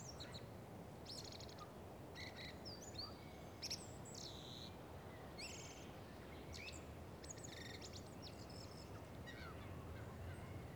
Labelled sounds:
Common Blackbird (Turdus merula)
- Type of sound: song